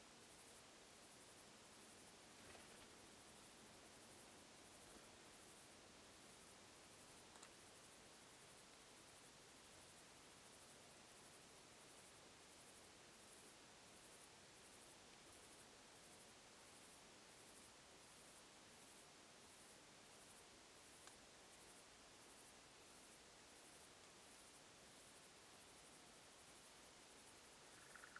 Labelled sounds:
European Nightjar (Caprimulgus europaeus)